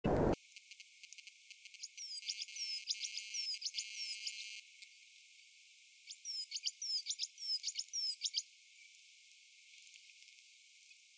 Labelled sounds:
Great Tit (Parus major)
- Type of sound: song
- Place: Cheboksary, gorod Cheboksary, Chuvash Republic, Russian Federation
- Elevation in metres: 140
- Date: 2014-03-11 14:00